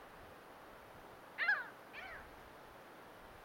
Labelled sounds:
Mediterranean Gull (Ichthyaetus melanocephalus)
- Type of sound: nocturnal flight call
- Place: Dunkerque, Nord, Hauts-de-France, France
- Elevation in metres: 10
- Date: 2020-04-13 03:25